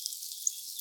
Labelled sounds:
Little Bunting (Emberiza pusilla)
- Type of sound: alarm call, call
- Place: Arrondissement Leuven (near Bertem), Flemish Brabant, Flanders, Belgium
- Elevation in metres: 60
- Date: 2023-02-25 12:37